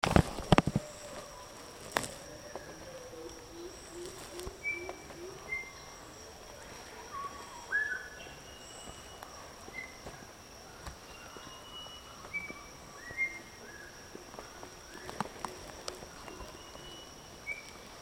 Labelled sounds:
Grey Whistler (Pachycephala simplex)
- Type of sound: call
- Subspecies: brunnescens
- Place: Varirata National Park, National Capital District, Papua New Guinea
- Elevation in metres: 850
- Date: 2010-07-24 08:30
- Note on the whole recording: Subspecies assignation tentative, based on range being SE NG